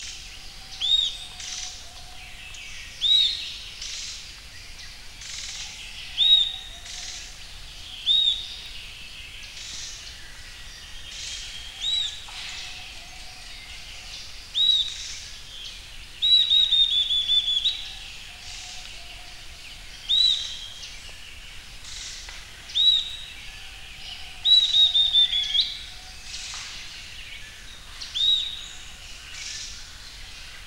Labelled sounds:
Yellow-bellied Tyrannulet (Ornithion semiflavum)
- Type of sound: call, song
- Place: Bonampak, Chiapas, Mexico
- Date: 2003-04-11 09:00
- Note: ID certainty 100%. (Archiv. tape 164 side A track 13 seq. A)